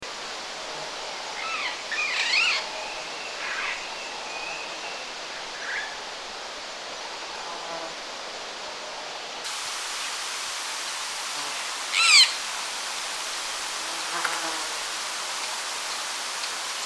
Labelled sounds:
Meves's Starling (Lamprotornis mevesii)
- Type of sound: call
- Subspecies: mevesii
- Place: Liwonde NP southern area, Machinga, Southern Region, Malawi
- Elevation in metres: 480
- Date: 2015-12-06 08:07